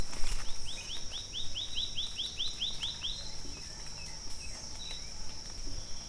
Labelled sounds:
Scrub Greenlet (Hylophilus flavipes)
- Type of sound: song
- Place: Guaduas, Cundinamarca, Colombia
- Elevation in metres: 850
- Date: 2017-04-12 10:00
- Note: A male was seen and heard on forest edge of secondary vegetation at understory. Recording distance was 7 meters. Different individual as XC388456